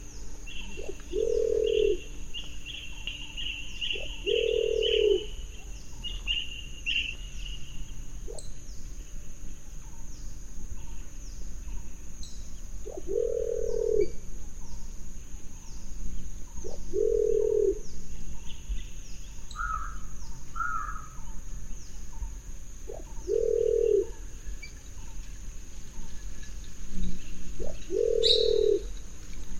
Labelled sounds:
Green Imperial Pigeon (Ducula aenea)
- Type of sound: call
- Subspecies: pusilla
- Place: Khotigao, Uttara Kannada, Goa, India
- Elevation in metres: 110
- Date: 2009-03-08 07:00